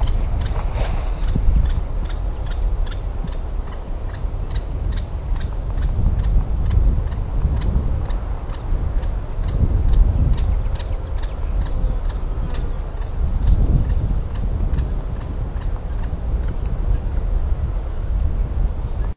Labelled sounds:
Barbary Partridge (Alectoris barbara)
- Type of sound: alarm call